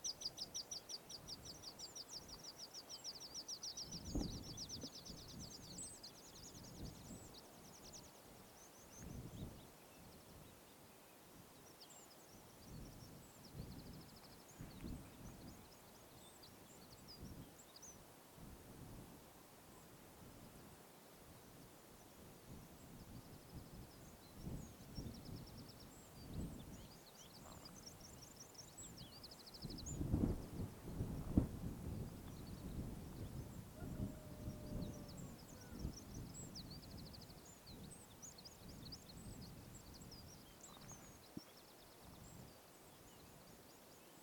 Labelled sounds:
European Rock Pipit (Anthus petrosus)
- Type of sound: song